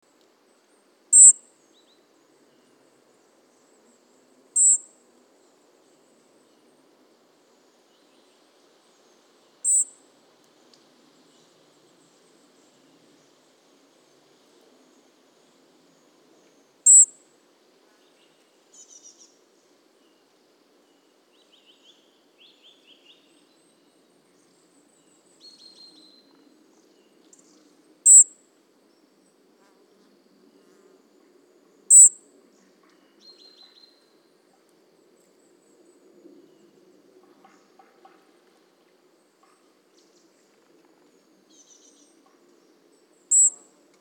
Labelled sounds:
European Robin (Erithacus rubecula)
- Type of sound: call
- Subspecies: rubecula
- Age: juvenile
- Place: Forêt Domaniale de Rambouillet (near Gambaiseuil), Yvelines, Île-de-France, France
- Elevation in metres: 170
- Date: 2013-08-16 13:30
- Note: Close to me, about 7 meters. An independent juvenile